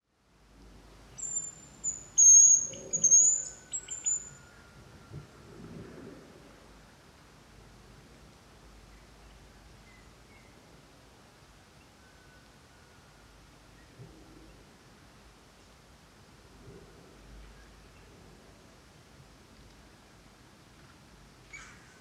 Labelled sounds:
Hazel Grouse (Tetrastes bonasia)
- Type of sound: song
- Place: Bådahällan, Umeå Municipality, Västerbotten County, Sweden
- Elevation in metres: 0
- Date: 2023-02-15 07:00
- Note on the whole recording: SNR 37dB (ISO/ITU)